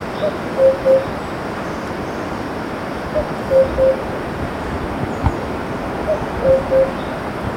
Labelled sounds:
Sunda Cuckoo (Cuculus lepidus)
- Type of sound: song
- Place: Gede Pangrango National Park, West Java Province, Java, Indonesia
- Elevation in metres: 1900
- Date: 2009-08-20 11:11